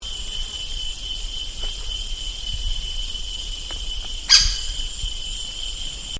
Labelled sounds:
Black-necked Red Cotinga (Phoenicircus nigricollis)
- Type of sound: call
- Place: Shiripuno Amazon Lodge, Huaorani reserve, border of Orellana and Pastaza, Ecuador
- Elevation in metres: 210
- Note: Several sites had been found